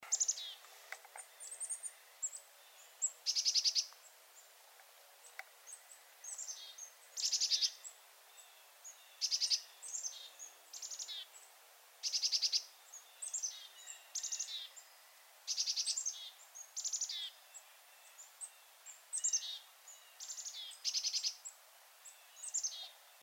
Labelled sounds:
Black-capped Chickadee (Poecile atricapillus)
- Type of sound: call, song
- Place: Bald Mountain Park, North RA, Oakland County, MI, United States
- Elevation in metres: 280
- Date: 2016-04-05 10:00